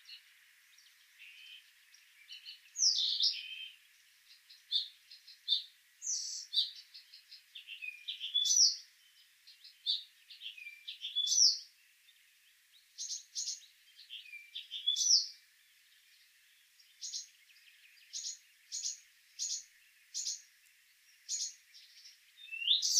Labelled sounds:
Blyth's Reed Warbler (Acrocephalus dumetorum)
- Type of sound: song